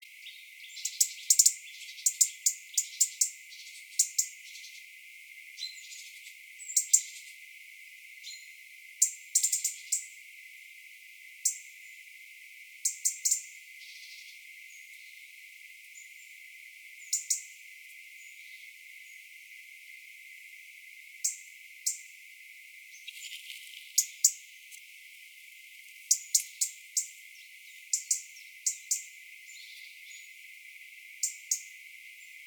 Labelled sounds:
European Robin (Erithacus rubecula)
- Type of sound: alarm call
- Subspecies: tataricus
- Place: Cheboksary, gorod Cheboksary, Республика Чувашская - Чувашия, Russian Federation
- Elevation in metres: 190
- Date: 2014-09-08 08:30